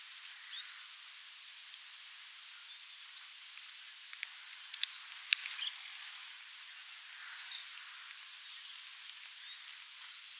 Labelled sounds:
European Rock Pipit (Anthus petrosus)
- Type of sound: call
- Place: Paesens, Dongeradeel, Friesland, Netherlands
- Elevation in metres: 0
- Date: 2012-11-13 11:00